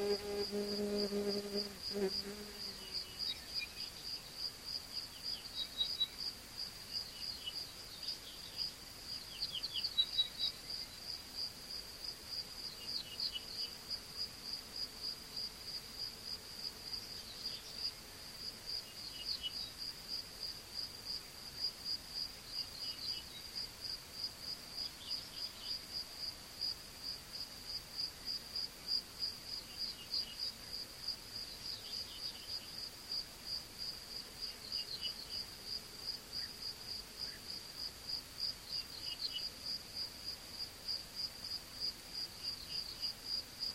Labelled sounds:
Common Whitethroat (Curruca communis)
- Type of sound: song